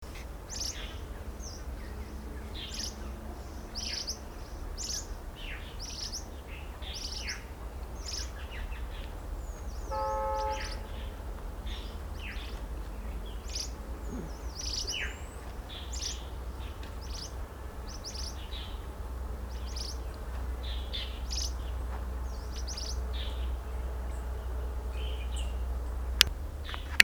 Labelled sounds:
Swinhoe's Minivet (Pericrocotus cantonensis)
- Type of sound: call
- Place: Nanchang. Southern end of Qianhu, China
- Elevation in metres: 40
- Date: 2015-04-11 14:30
- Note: Male calling perched in open tree, less than 10m away so call quiet